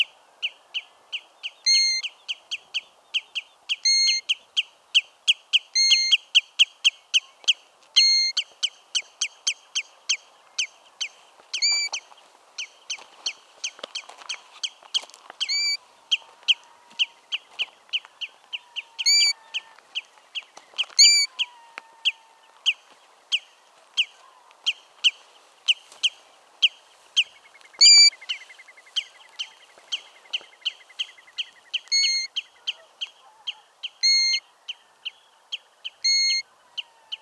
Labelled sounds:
European Golden Plover (Pluvialis apricaria)
- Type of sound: alarm call
- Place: Reykhólar, Westfjords Region, Iceland
- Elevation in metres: 10
- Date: 2018-07-18 23:00